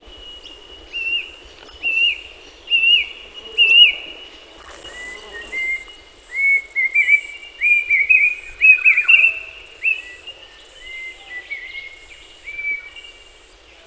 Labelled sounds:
Brush Cuckoo (Cacomantis variolosus)
- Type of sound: call
- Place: Yerranderie, Wollondilly Shire Council, New South Wales, Australia
- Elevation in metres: 600
- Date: 2016-11-26 10:00
- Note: Two birds interacting